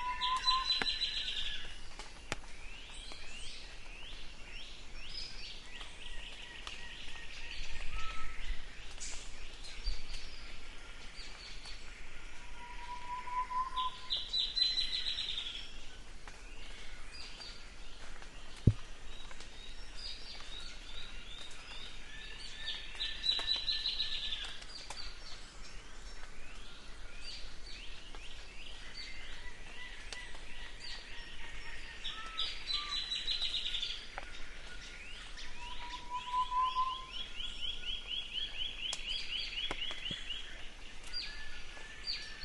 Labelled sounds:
Tapajos Antpitta (Myrmothera subcanescens)
- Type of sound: song